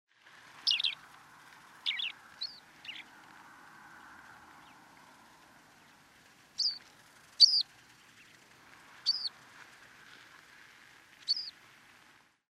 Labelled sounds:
Asian Short-toed Lark (Alaudala cheleensis)
- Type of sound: call
- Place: Desert west of Golmud, Qinghai, China
- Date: 2019-07-18 12:30
- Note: Calls of adult and juvenile. ID certainty 80%